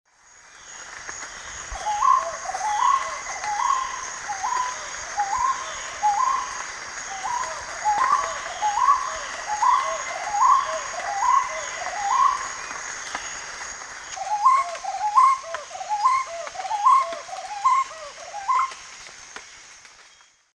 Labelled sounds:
Marbled Wood Quail (Odontophorus gujanensis)
- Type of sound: song
- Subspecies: buckleyi
- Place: Sucumbíos: 'La Selva Jungle Lodge', n bank Río Napo, Ecuador
- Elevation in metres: 220
- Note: Moore et al. 2013: Bird Sounds of Ecuador DVD Covey. Edited